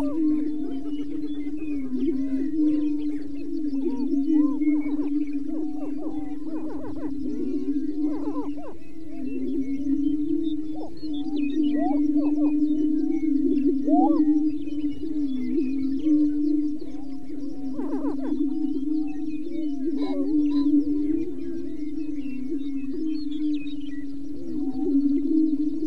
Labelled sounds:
Greater Prairie Chicken (Tympanuchus cupido)